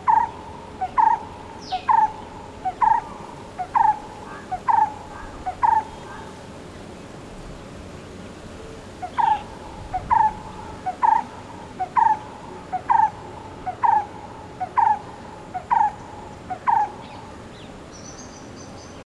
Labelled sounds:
Brown-headed Barbet (Psilopogon zeylanicus)